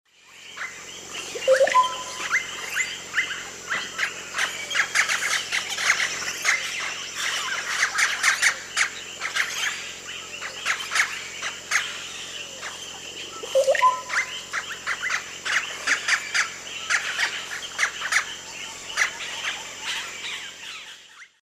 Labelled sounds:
Russet-backed Oropendola (Psarocolius angustifrons)
- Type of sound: call, song
- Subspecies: angustifrons
- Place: Orellana: Laguna Añangu ('Napo Wildlife Center'), s-bank Río Napo, Ecuador
- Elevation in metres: 240
- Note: Moore et al. 2013: Bird Sounds of Ecuador DVD At colony